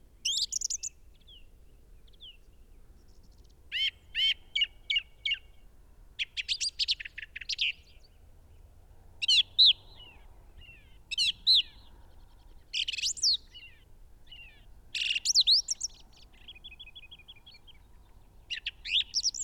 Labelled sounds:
Song Thrush (Turdus philomelos)
- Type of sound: song